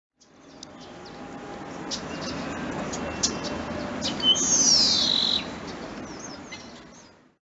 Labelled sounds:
Yellow-hooded Blackbird (Chrysomus icterocephalus)
- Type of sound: song
- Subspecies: bogotensis
- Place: Humedal la Vaca, Bogotá, Colombia
- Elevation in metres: 2500
- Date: 2016-02-13 07:00